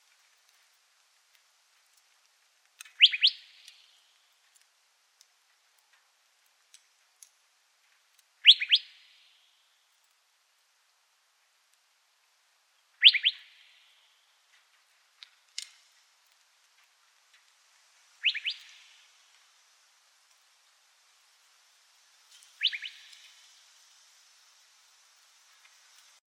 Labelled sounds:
Curve-billed Thrasher (Toxostoma curvirostre)